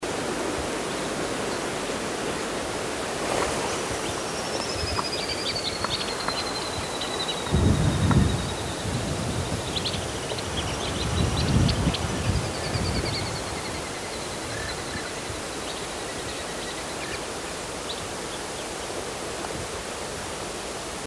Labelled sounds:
Paramillo Tapaculo (Scytalopus canus)
- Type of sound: females (presumably)
- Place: Antioquia: Páramo de Frontino camp 1 3400 song, advertising songs of, Colombia
- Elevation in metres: 2
- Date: 2004-08-12 6:15